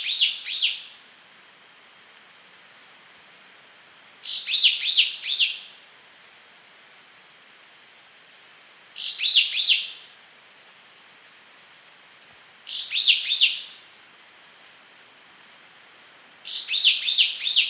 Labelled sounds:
Yellow-green Grosbeak (Caryothraustes canadensis)